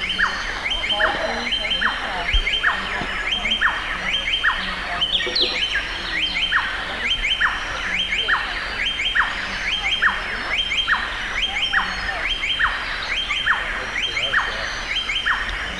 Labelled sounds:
Bare-throated Whistler (Pachycephala nudigula)
- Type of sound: song